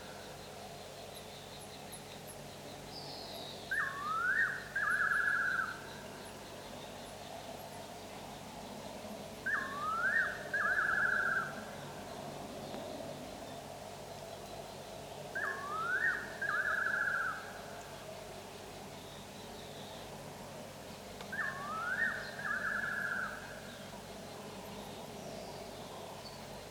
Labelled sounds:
Fiery-necked Nightjar (Caprimulgus pectoralis)
- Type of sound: call